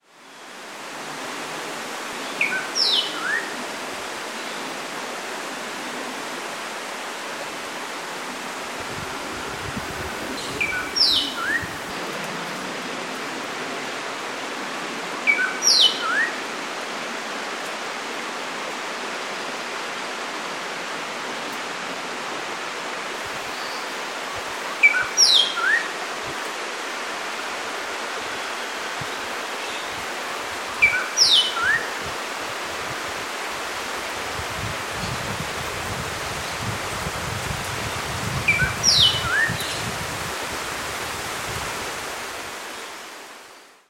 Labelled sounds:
Golden-winged Cacique (Cacicus chrysopterus)
- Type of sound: song
- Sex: male
- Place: São Francisco Xavier, São José dos Campos, São Paulo state, Brazil
- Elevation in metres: 1700
- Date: 2013-08-23 09:00
- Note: Male singing in the primary forest